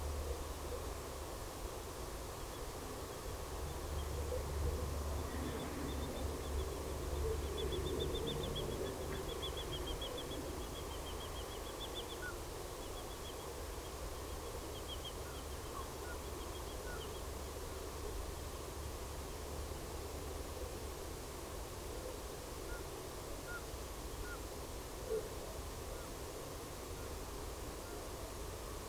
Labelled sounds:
Common Scoter (Melanitta nigra)
- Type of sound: nocturnal flight call
- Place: Tjele, Viborg Municipality, Central Denmark Region, Denmark
- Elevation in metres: 10
- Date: 2022-12-02 17:30